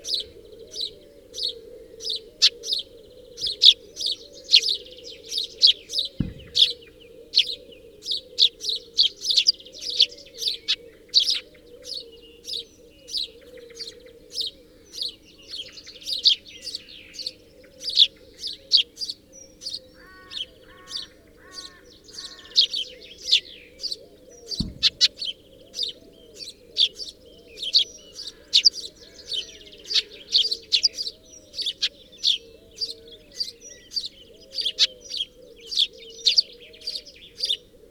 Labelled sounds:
Eurasian Tree Sparrow (Passer montanus)
- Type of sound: call